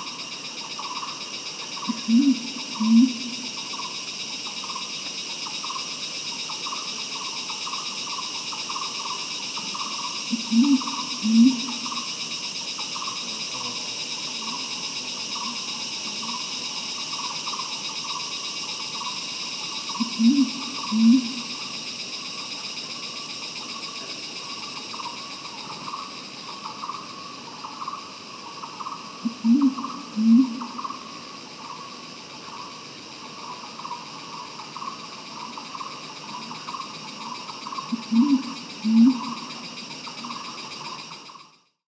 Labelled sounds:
Mountain Imperial Pigeon (Ducula badia)
- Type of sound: song